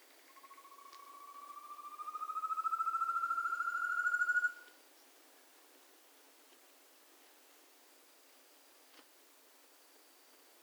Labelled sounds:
Rufous-tailed Antthrush (Chamaeza ruficauda)
- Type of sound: song